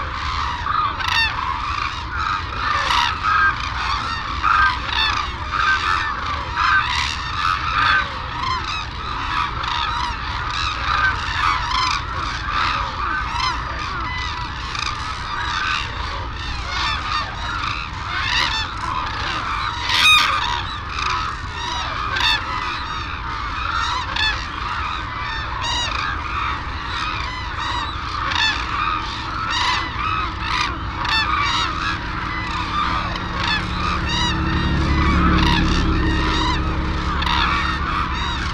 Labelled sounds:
Hooded Crane (Grus monacha)